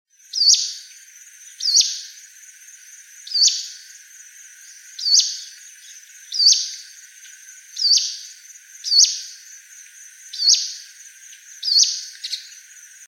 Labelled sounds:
Brown Prinia (Prinia polychroa)
- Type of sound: song
- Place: Tambon Nam Nao, Amphoe Nam Nao, Chang Wat Phetchabun, Thailand
- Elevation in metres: 850
- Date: 2017-01-10 14:30